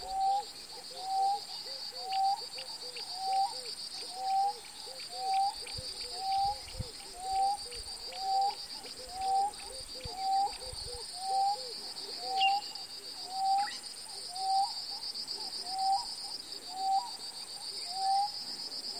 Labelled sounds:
Red-chested Flufftail (Sarothrura rufa)
- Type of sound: call
- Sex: male
- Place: Choma, Southern, Zambia
- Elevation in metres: 1400
- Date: 2015-02-02 16:30
- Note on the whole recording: Calls of male given from dense reedbeds